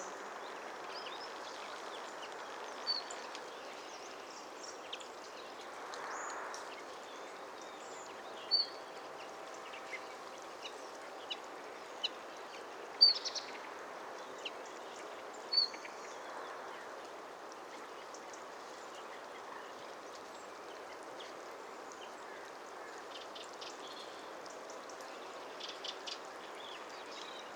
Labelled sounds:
Common Chiffchaff (Phylloscopus collybita)
- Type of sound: call